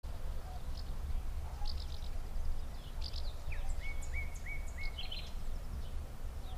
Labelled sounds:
Common House Martin (Delichon urbicum)
- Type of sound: flight call
- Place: lora del río, sevilla, andalucía, Spain
- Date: 2014-04-19
- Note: House martin songscape. There are houses near. Mediterranean mixed forest with Olea Europaea, Pinus Pinea and Quercus Spp, with bush of Cistus Spp., Mirtus comunis and another species. Songscape de avión común. Hay casas cerca. Bosque mediterráneo de pinos, olivos y encinas mezclado con matorral de jara, mirto y otras especies